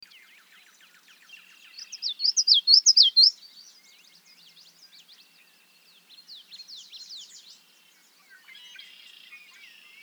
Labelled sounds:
Common Yellowthroat (Geothlypis trichas)
- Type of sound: song
- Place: Fermilab, DuPage County, Illinois, United States
- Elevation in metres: 220
- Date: 2018-05-27 12:18